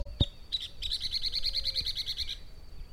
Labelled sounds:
Checkered Woodpecker (Veniliornis mixtus)
- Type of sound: song
- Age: adult
- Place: Ubajay, Colón Department, Entre Rios, Argentina
- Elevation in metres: 20
- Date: 2021-09-27 09:30